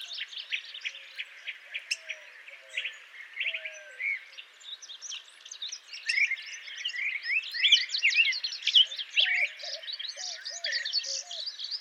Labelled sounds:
Black-headed Grosbeak (Pheucticus melanocephalus)
- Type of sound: song